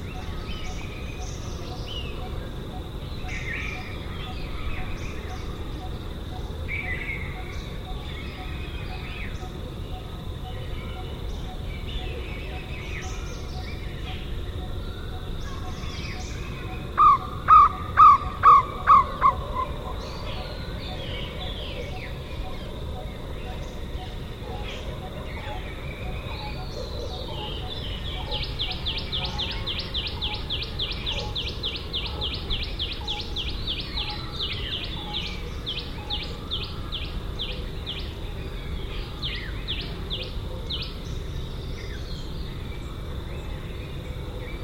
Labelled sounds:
Brown-headed Barbet (Psilopogon zeylanicus)
- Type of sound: song